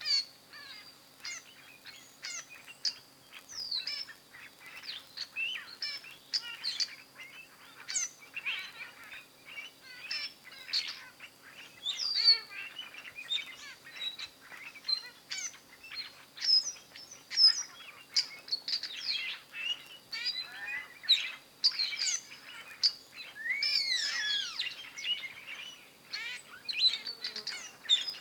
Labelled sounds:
Apo Myna (Goodfellowia miranda)